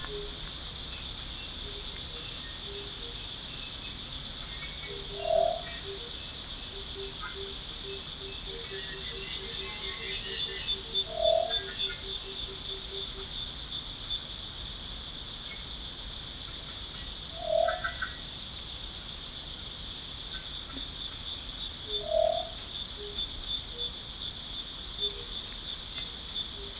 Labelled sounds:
Braun's Bushshrike (Laniarius brauni)
- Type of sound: call
- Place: Camabatela, Ambaca, Kwanza-Norte, Angola
- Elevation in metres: 800
- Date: 2018-05-10 10:00